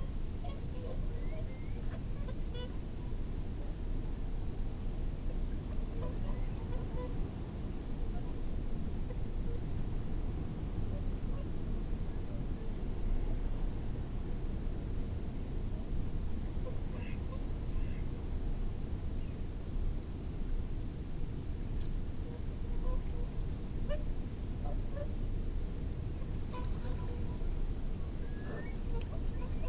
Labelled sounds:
Whooper Swan (Cygnus cygnus)